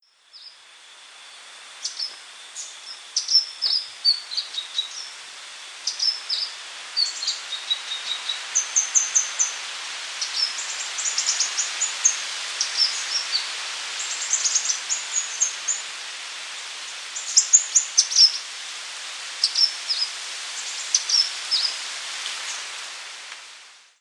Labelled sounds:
Temminck's Sunbird (Aethopyga temminckii)
- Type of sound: song
- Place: Sumatra, Kabupaten Dairi, Sumatera Utara, Indonesia
- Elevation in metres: 1600
- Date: 2019-09-14 15:30